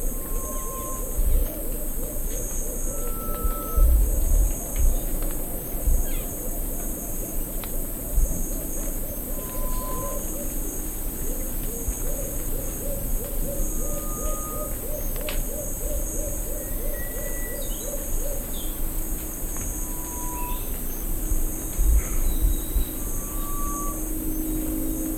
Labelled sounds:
Palau Bush Warbler (Horornis annae)
- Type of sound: song